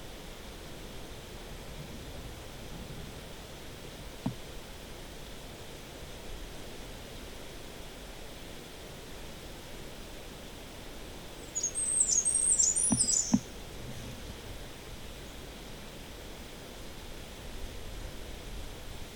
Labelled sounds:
Blackburnian Warbler (Setophaga fusca)
- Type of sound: song